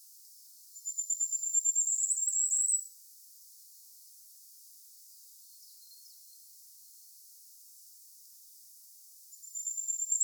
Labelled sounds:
Common Firecrest (Regulus ignicapilla)
- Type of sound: song